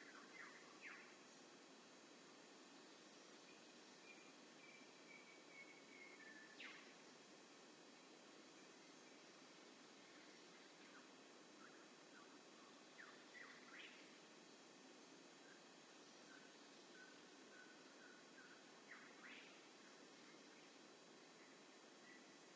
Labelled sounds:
Black-chinned Whistler (Pachycephala mentalis)
- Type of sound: song